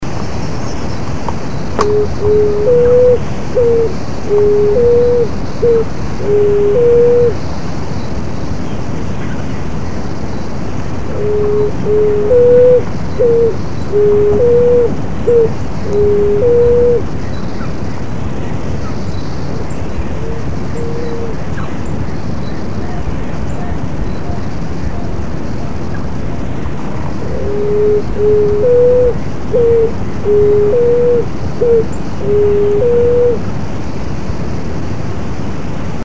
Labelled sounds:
West Peruvian Dove (Zenaida meloda)
- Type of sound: song
- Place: Banda Florida-La Rioja-Argentina, Argentina
- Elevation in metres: 1180
- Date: 2009-02-08 11:24